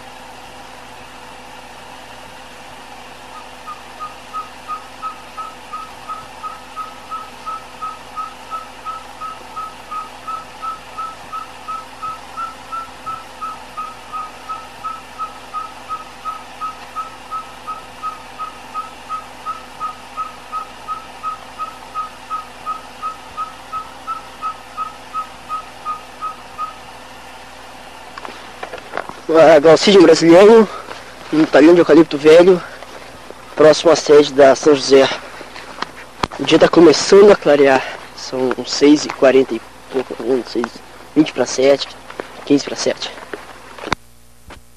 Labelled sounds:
Ferruginous Pygmy Owl (Glaucidium brasilianum)
- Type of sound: song